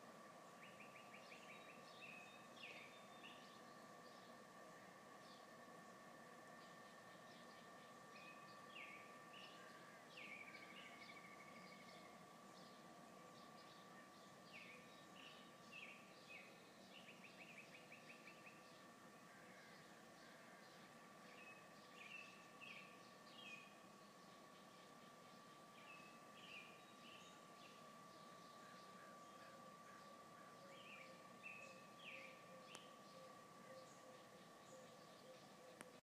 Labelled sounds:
Yellow-breasted Chat (Icteria virens)
- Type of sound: song